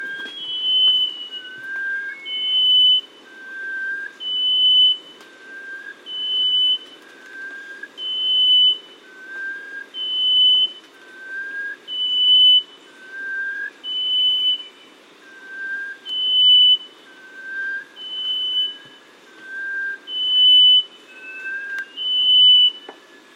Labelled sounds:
Chestnut-breasted Wren (Cyphorhinus thoracicus)
- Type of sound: song
- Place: Otun Quimbaya, Colombia
- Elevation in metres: 2000
- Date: 2017-01-13 07:30